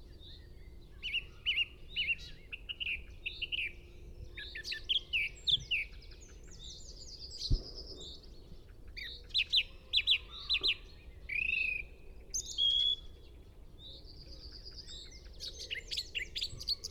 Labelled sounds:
Song Thrush (Turdus philomelos)
- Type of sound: song